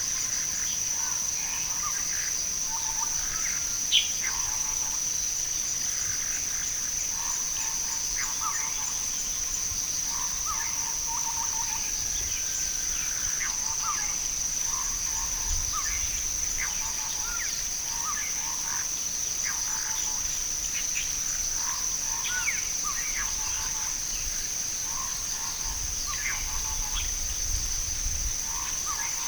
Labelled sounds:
Taiwan Scimitar Babbler (Pomatorhinus musicus)
- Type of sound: song